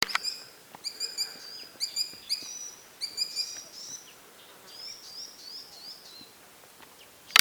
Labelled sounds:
Frances's Sparrowhawk (Accipiter francesiae)
- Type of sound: call
- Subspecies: pusillus
- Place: Moya, Comoros
- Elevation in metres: 420
- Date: 2017-10-04 07:00